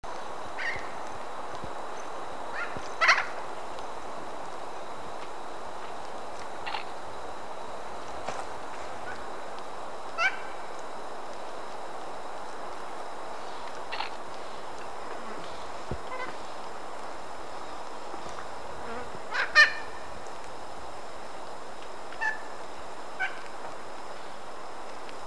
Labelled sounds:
Thick-billed Parrot (Rhynchopsitta pachyrhyncha)
- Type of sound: call
- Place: Sra. Madre Occidental near Madera, Chihuahua, Mexico
- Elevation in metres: 2200
- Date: 2006-07-17 15:00